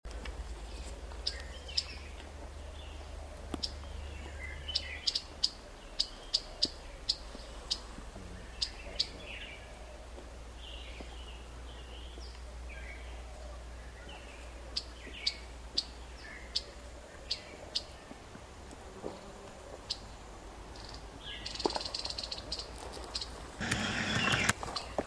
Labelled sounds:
Mauritius Fody (Foudia rubra)
- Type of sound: call
- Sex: male
- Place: Pigeon wood area, Mauritius
- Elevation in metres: 600
- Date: 2013-12-03 07:00